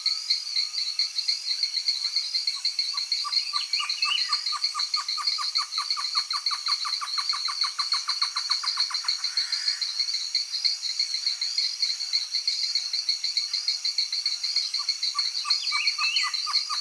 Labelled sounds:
Great Antshrike (Taraba major)
- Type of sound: song